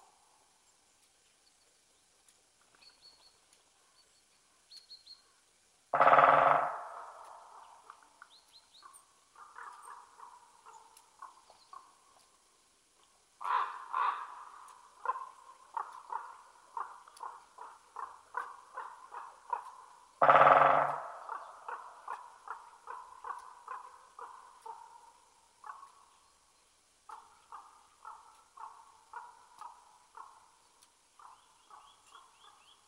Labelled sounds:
Great Spotted Woodpecker (Dendrocopos major)